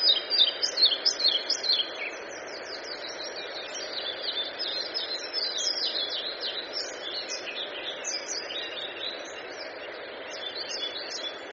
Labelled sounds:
European Pied Flycatcher (Ficedula hypoleuca)
- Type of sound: song